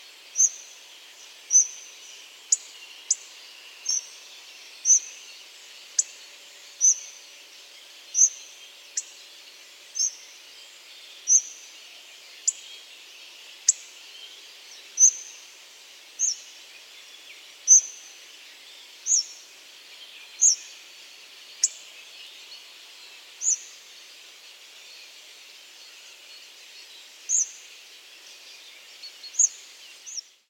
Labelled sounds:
Hawfinch (Coccothraustes coccothraustes)
- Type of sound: call